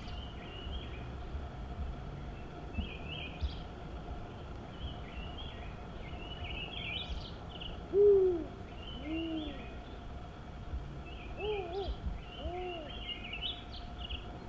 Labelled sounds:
Spotted Eagle-Owl (Bubo africanus)
- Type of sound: call